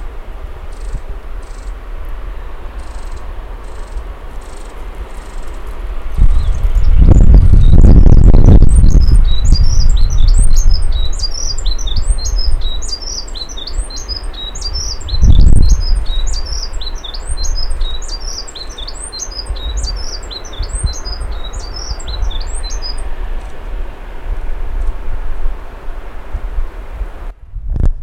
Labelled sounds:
Timberline Wren (Thryorchilus browni)
- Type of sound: song